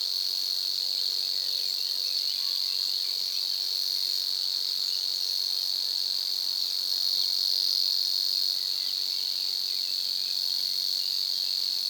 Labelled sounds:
Savi's Warbler (Locustella luscinioides)